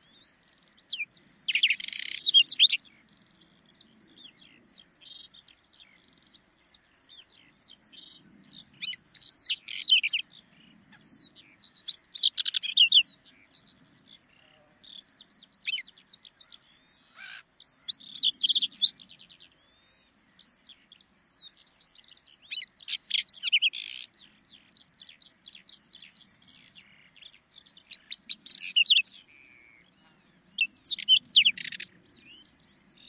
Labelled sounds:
Whinchat (Saxicola rubetra)